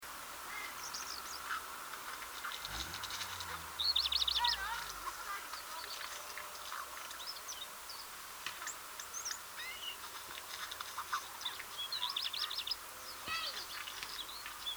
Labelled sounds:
Black Redstart (Phoenicurus ochruros)
- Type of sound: subsong
- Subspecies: gibraltariensis
- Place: Bronisławka, near Stary Modlin, Poland
- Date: 2011-03-26 11:00
- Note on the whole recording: nice from: 1:17